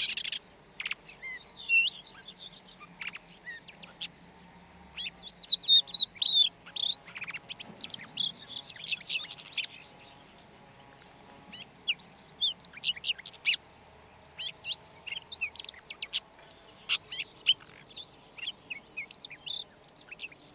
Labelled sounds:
Red-backed Shrike (Lanius collurio)